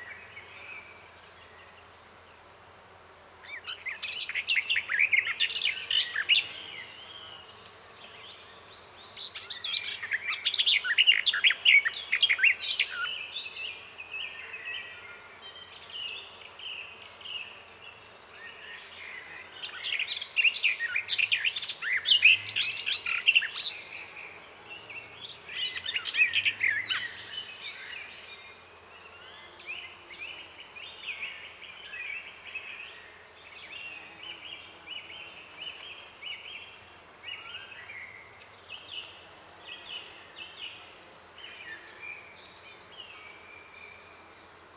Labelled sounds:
Garden Warbler (Sylvia borin)
- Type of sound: song